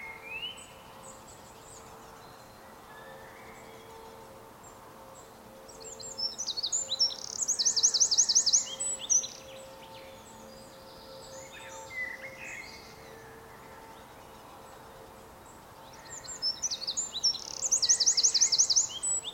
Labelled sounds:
Eurasian Wren (Troglodytes troglodytes)
- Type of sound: song